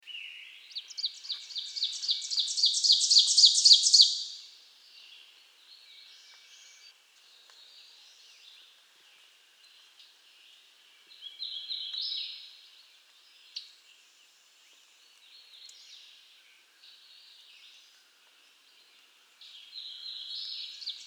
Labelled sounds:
Ovenbird (Seiurus aurocapilla)
- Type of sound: song
- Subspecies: aurocapilla
- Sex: male
- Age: adult
- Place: Swift Camp Creek Trail, Daniel Boone N.F., Kentucky, United States
- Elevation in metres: 300
- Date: 2023-05-14 07:56
- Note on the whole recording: interval shortened at 1:30; no 1 of two